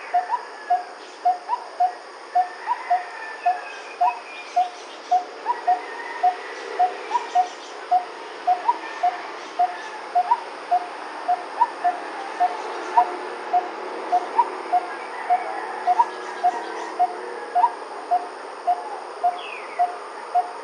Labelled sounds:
Everett's White-eye (Zosterops everetti)
- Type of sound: call